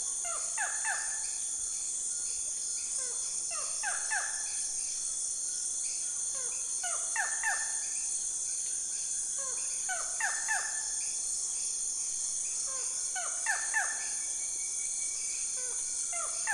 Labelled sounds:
Lined Forest Falcon (Micrastur gilvicollis)
- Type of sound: call